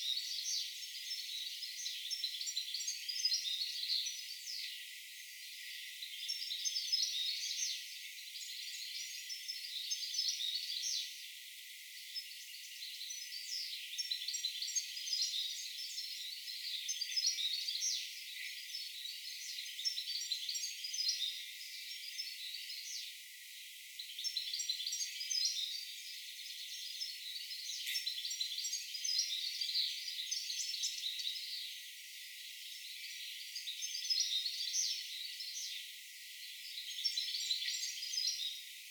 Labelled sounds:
European Goldfinch (Carduelis carduelis)
- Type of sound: song